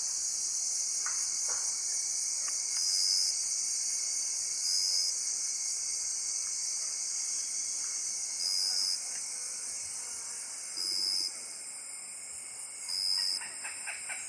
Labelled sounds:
Invisible Rail (Habroptila wallacii)
- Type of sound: alarm call